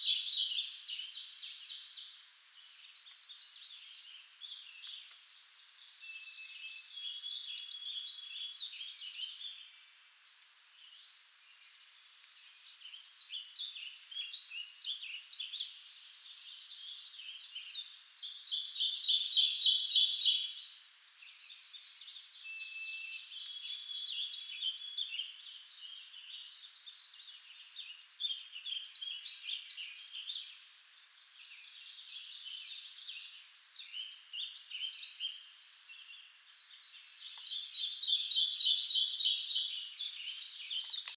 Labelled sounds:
Ovenbird (Seiurus aurocapilla)
- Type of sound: song